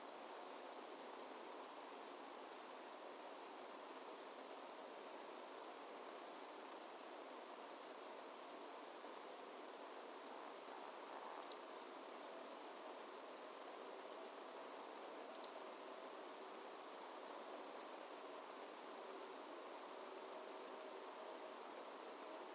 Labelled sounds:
Eurasian Woodcock (Scolopax rusticola)
- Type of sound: song
- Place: Rastatt (near Hügelsheim), Karlsruhe, Baden-Württemberg, Germany
- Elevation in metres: 120
- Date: 2020-06-13 20:00